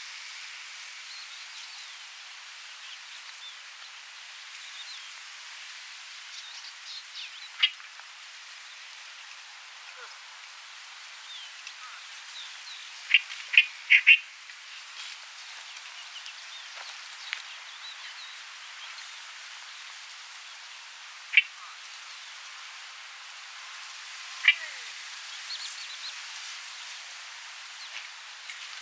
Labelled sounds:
Clamorous Reed Warbler (Acrocephalus stentoreus)
- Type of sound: call